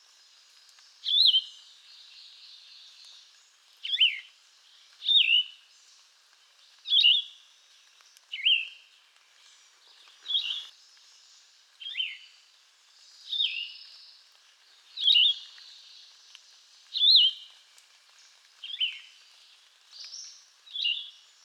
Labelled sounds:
Yellow-throated Vireo (Vireo flavifrons)
- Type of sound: song